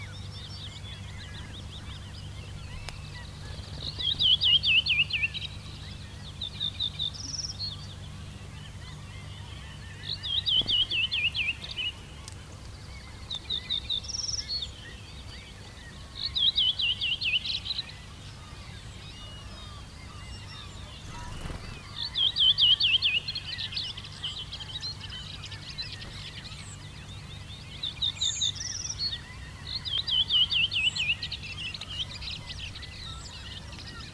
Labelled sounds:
Redwing (Turdus iliacus)
- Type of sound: song